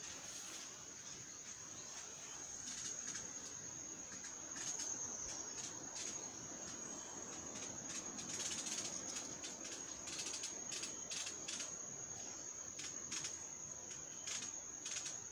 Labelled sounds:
Bay Wren (Cantorchilus nigricapillus)
- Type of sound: call